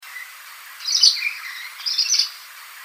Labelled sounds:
Large Fig Parrot (Psittaculirostris desmarestii)
- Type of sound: call
- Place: Sorong, Indonesia
- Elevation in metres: 150
- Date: 2009-07-08